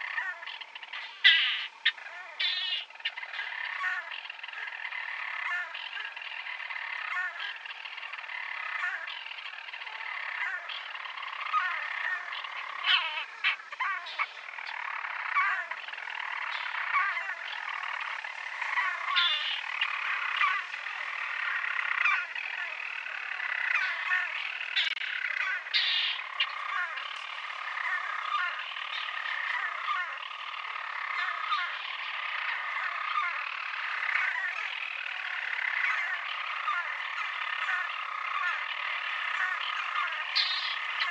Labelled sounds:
European Storm Petrel (Hydrobates pelagicus)